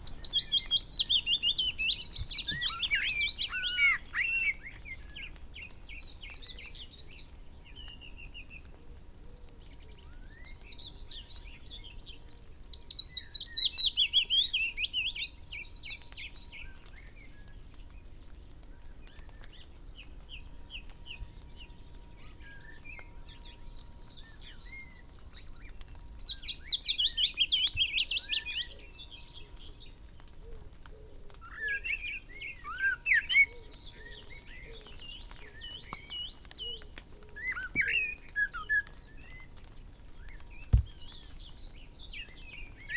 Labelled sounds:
Common Blackbird (Turdus merula)
- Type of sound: song